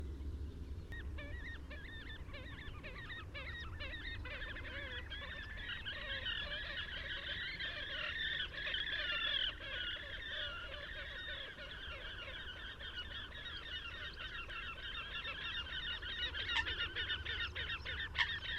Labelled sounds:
Horned Grebe (Podiceps auritus)
- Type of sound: duet, song
- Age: adult
- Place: Solberget, Sonebo, Kinda Municipality, Östergötlands län, Sweden
- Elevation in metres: 140
- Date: 2023-05-04 19:00